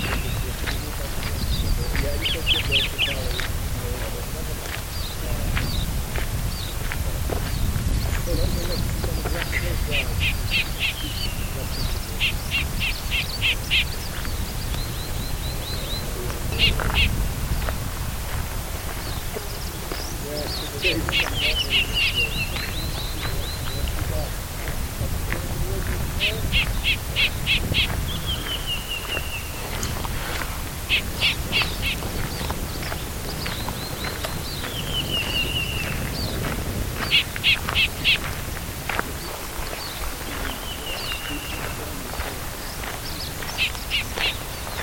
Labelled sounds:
Red-fronted Rosefinch (Carpodacus puniceus)
- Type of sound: call, song
- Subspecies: longirostris
- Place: Kanda Shan Pass, Qinghai, China
- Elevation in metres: 4300
- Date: 2014-07-07 08:00